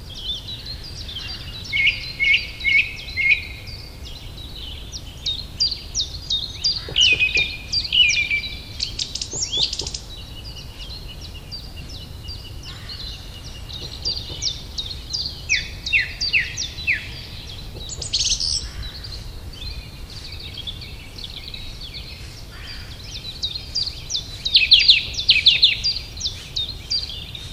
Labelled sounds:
Song Thrush (Turdus philomelos)
- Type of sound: song